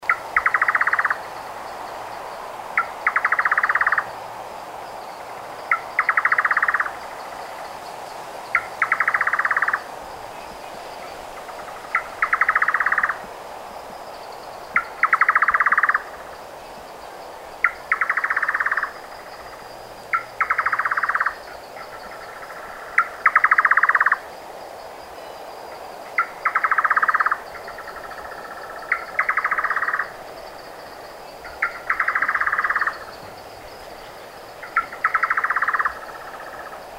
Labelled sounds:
Madagascar Nightjar (Caprimulgus madagascariensis)
- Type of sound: song
- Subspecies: madagascariensis
- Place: Parc Mosa, Ifaty, Toliara, Madagascar
- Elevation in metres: 20
- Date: 2013-11-13 19:30